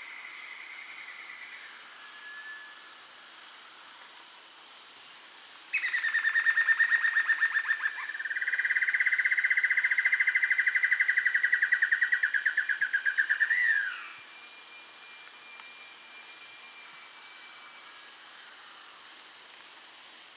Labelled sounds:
Cinnamon-throated Woodcreeper (Dendrexetastes rufigula)
- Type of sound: song